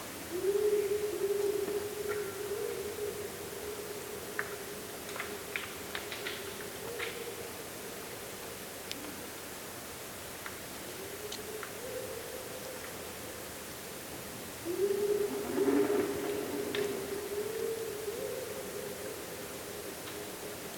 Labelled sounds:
Powerful Owl (Ninox strenua)
- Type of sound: song